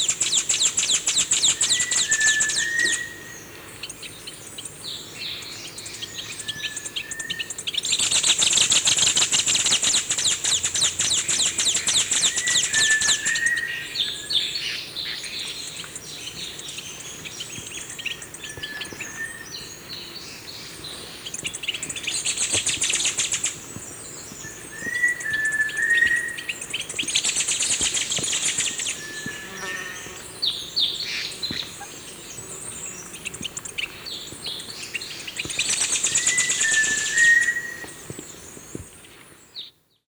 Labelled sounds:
Black-eared Hemispingus (Sphenopsis melanotis)